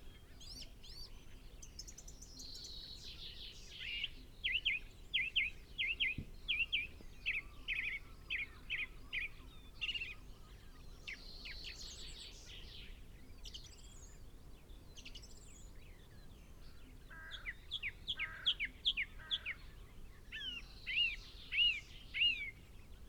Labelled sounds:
Song Thrush (Turdus philomelos)
- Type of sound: song